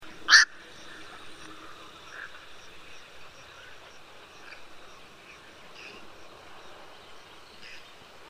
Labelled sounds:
Black-crowned Night Heron (Nycticorax nycticorax)
- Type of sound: flight call
- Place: Embut, Delta de l'Ebre, Catalunya, Spain
- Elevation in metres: 0
- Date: 2015-07-19 19:33